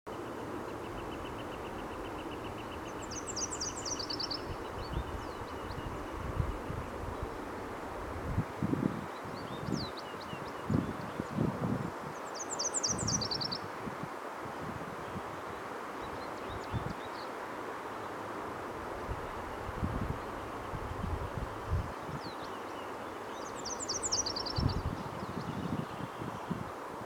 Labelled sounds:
Nashville Warbler (Leiothlypis ruficapilla)
- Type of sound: song
- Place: Ponemah Bog Wildlife Sanctuary, Amherst, New Hampshire, United States
- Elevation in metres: 70
- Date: 2018-05-05 08:00